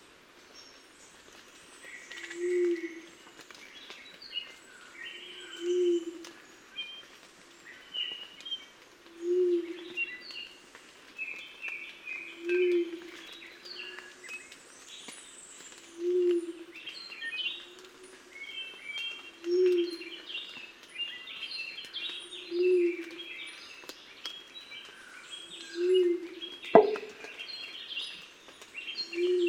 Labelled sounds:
White-faced Quail-Dove (Zentrygon albifacies)
- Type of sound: song